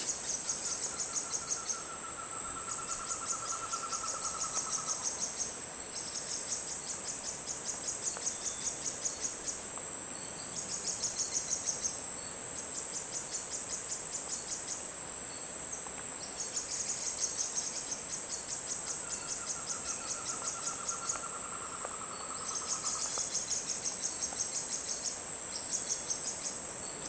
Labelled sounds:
Checker-throated Stipplethroat (Epinecrophylla fulviventris)
- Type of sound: call